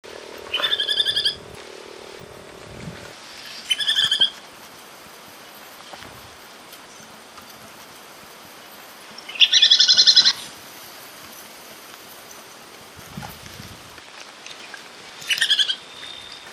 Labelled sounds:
Checkered Woodpecker (Veniliornis mixtus)
- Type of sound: song
- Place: Leopoldo de Bulhões - Goiás, Brazil
- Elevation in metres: 1000
- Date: 2018-09-25 16:21